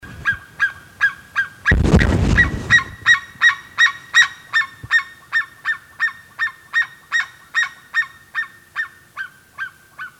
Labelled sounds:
Band-tailed Guan (Penelope argyrotis)
- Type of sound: call
- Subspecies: colombiana
- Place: Magdalena: San Lorenzo ridge, Sierra Nevada de Santa Marta, Colombia
- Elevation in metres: 2220
- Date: 2007-02-07 05:40
- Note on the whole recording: Humid forest. Krabbe (2008) cut 6. Tape reference: A 88-101